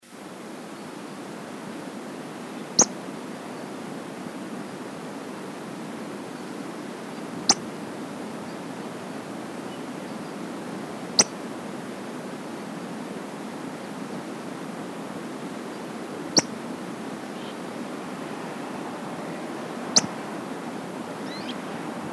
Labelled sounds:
White-throated Earthcreeper (Upucerthia albigula)
- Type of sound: alarm call
- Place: Arequipa: upper Chuquibamba area, Peru
- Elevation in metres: 3600
- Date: 1987-05-08
- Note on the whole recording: Bushy slope with high plant diversity